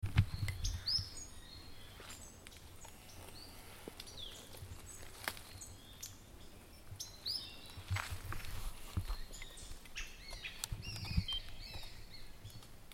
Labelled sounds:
Black-fronted Brushfinch (Atlapetes nigrifrons)
- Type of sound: call
- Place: Comunidad indigena de Yurumutu, Venezuela
- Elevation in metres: 1800
- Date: 2018-02-14 07:30